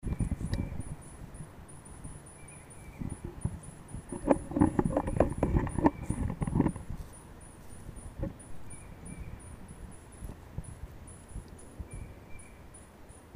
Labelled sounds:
Tufted Titmouse (Baeolophus bicolor)
- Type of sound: call, "flutter display"
- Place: Newark, New Castle County, Delaware, United States
- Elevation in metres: 40
- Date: 2013-04-16 06:00